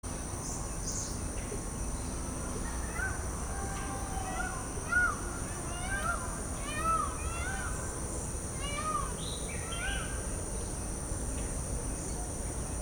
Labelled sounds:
Indian Peafowl (Pavo cristatus)
- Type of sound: call
- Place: Bardez (near Calangute), North Goa, Goa, India
- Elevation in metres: 10
- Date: 2014-11-13 09:00